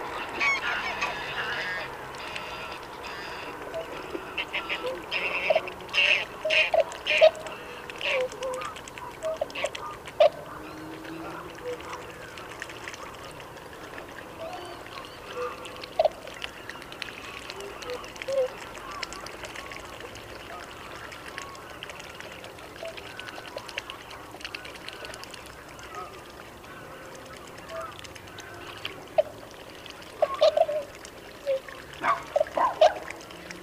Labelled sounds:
Tundra Swan (Cygnus columbianus)
- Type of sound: call